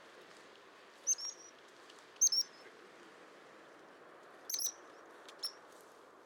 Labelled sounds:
Common Sandpiper (Actitis hypoleucos)
- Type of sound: flight call
- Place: Rhoon, Albrandswaard, South Holland, Netherlands
- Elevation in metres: 0
- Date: 2020-12-01 16:21